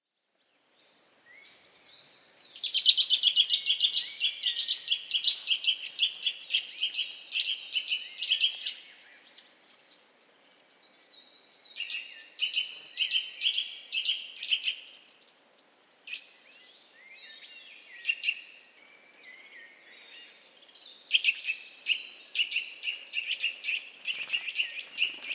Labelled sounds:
Eurasian Nuthatch (Sitta europaea)
- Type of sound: call
- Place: Sierra de Cazorla Comarca (near Cazorla), Jaén, Andalucía, Spain
- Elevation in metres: 1400
- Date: 2018-04-17 09:30